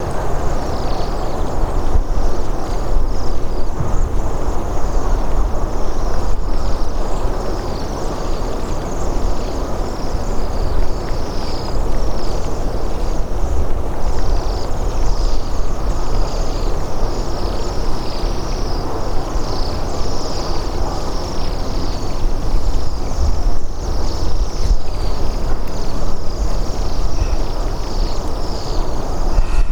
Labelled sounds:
Bohemian Waxwing (Bombycilla garrulus)
- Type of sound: call, Trills and other calls
- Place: Cornell Township (near Cornell), Delta County, Michigan, United States
- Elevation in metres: 240
- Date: 2023-12-12 10:00